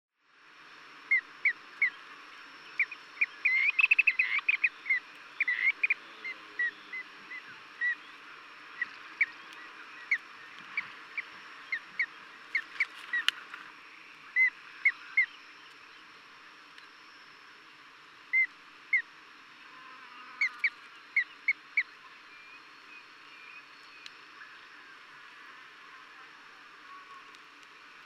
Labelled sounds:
Blue-breasted Bee-eater (Merops variegatus)
- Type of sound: call, song
- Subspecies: bangweoloensis
- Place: North of Kawambwa, Luapula province, Zambia
- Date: 2016-09-17 11:30